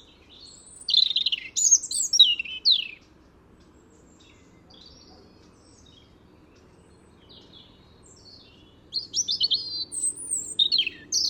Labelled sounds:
European Robin (Erithacus rubecula)
- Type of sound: song